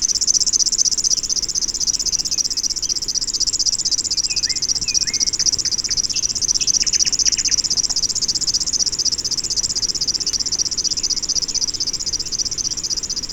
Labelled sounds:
River Warbler (Locustella fluviatilis)
- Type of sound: song